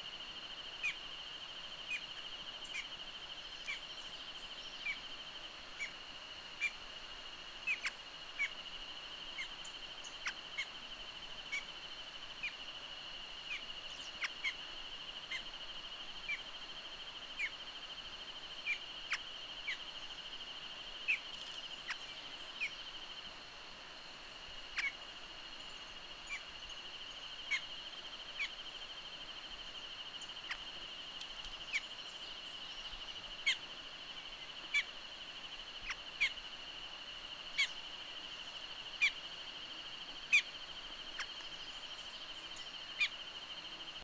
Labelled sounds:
Red-bellied Grackle (Hypopyrrhus pyrohypogaster)